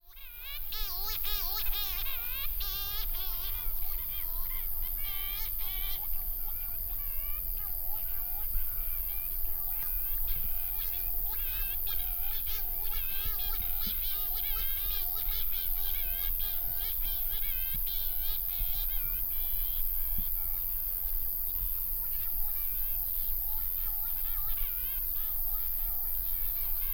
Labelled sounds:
Cory's Shearwater (Calonectris borealis)
- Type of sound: flight call
- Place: Pico da Vigia, Santa Barbara, Portugal
- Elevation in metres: 110
- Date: 2022-07-23 10:30
- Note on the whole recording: Calling at night soon after birds started coming ashore; location c200m from cliffs where nesting